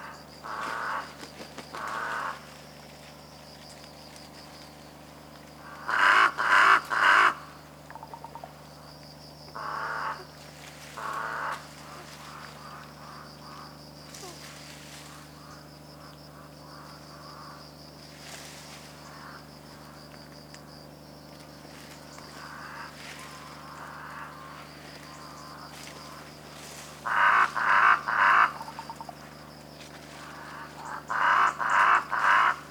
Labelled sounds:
Brown-necked Raven (Corvus ruficollis)
- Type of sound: call